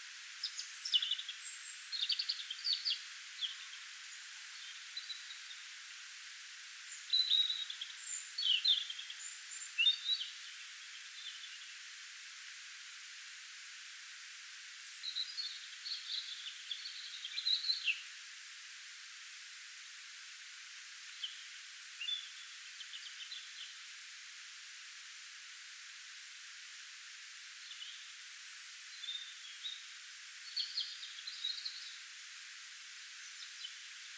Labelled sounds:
European Robin (Erithacus rubecula)
- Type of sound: song